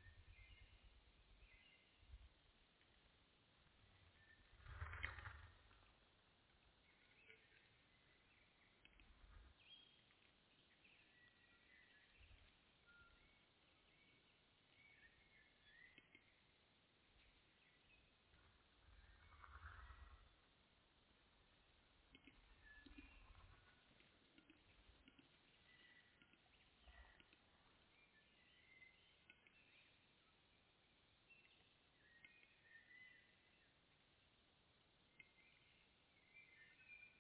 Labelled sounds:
Western Capercaillie (Tetrao urogallus)
- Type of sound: song